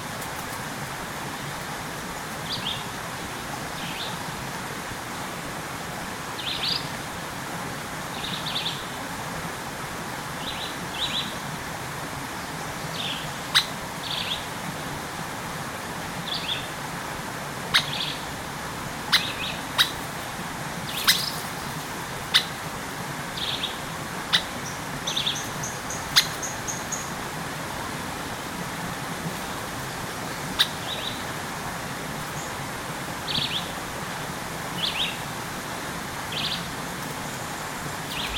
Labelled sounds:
White-eyed Foliage-gleaner (Automolus leucophthalmus)
- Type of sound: call